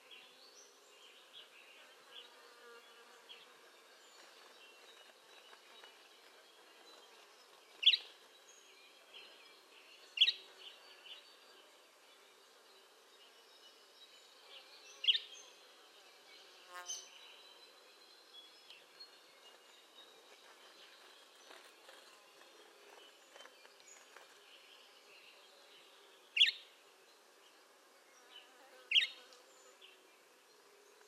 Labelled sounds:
Grey Silky-flycatcher (Ptiliogonys cinereus)
- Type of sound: call